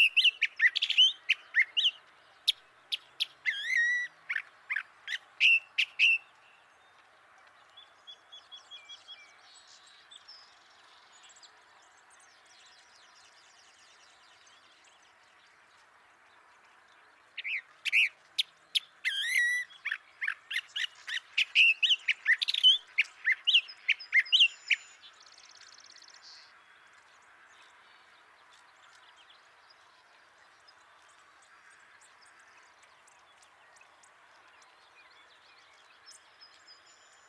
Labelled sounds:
California Thrasher (Toxostoma redivivum)
- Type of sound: song